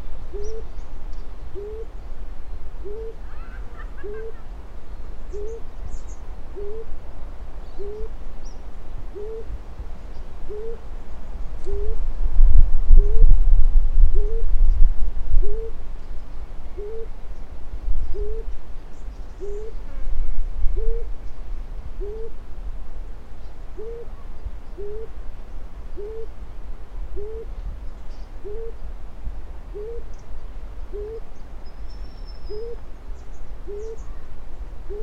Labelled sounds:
Brush Bronzewing (Phaps elegans)
- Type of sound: call